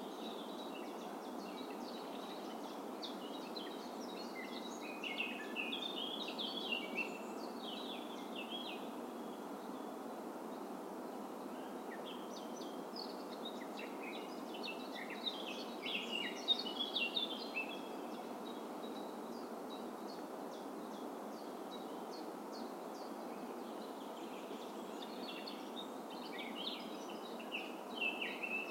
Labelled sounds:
Eurasian Blackcap (Sylvia atricapilla)
- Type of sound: song